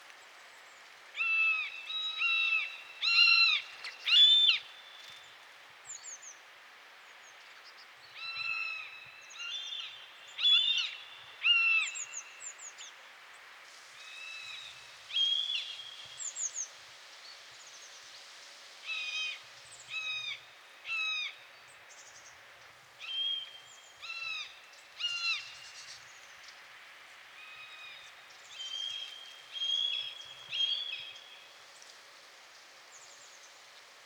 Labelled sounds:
Common Buzzard (Buteo buteo)
- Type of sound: call, flight call
- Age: juvenile
- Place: Chassey, Côte-d'Or, Bourgogne-Franche-Comté, France
- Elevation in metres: 320
- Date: 2023-08-06 07:00
- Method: in the hand